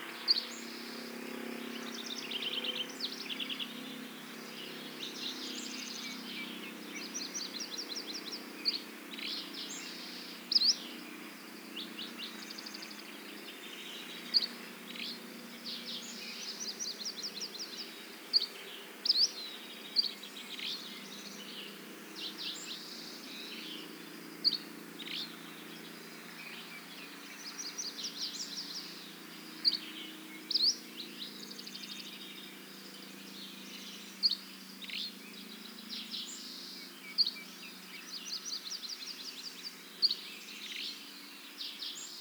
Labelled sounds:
American Dusky Flycatcher (Empidonax oberholseri)
- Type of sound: song